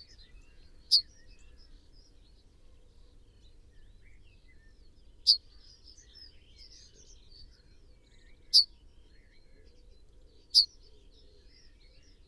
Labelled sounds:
Yellowhammer (Emberiza citrinella)
- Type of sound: call